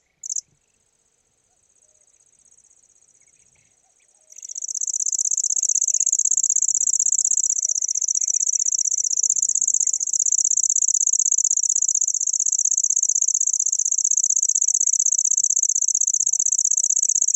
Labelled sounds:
Lanceolated Warbler (Locustella lanceolata)
- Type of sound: song